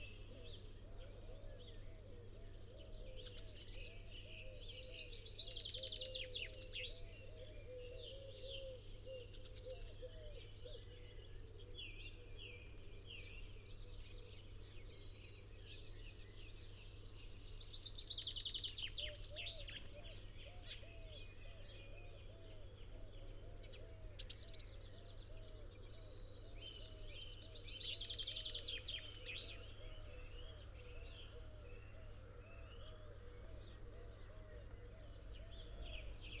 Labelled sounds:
Eurasian Blue Tit (Cyanistes caeruleus)
- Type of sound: song
- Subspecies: obscurus
- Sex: male
- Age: adult
- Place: Ryedale District (near Helperthorpe), North Yorkshire, England, United Kingdom
- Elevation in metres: 80
- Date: 2020-05-09 06:30